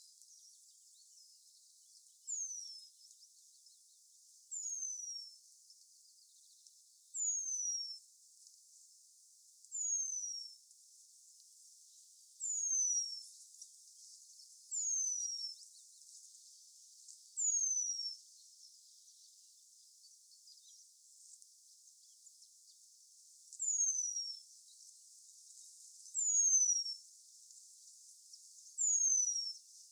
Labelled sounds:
Eurasian Penduline Tit (Remiz pendulinus)